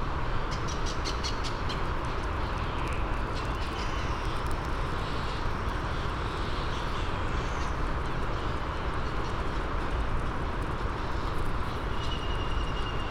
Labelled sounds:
Bonin Petrel (Pterodroma hypoleuca)